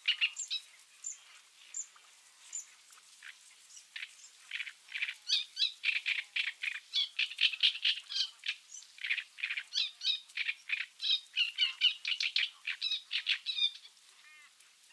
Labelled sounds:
Great Reed Warbler (Acrocephalus arundinaceus)
- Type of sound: song